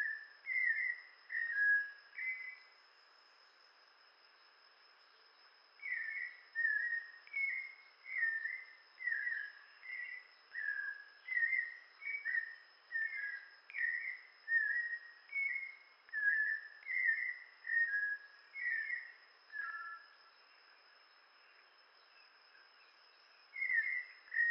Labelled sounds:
White-necked Thrush (Turdus albicollis)
- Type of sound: song